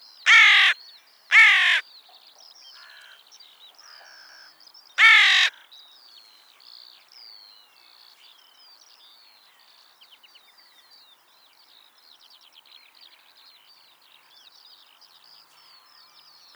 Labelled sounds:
Hooded Crow (Corvus cornix)
- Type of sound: call